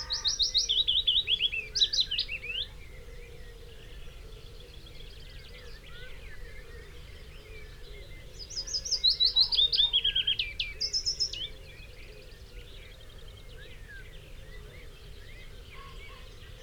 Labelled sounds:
Willow Warbler (Phylloscopus trochilus)
- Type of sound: song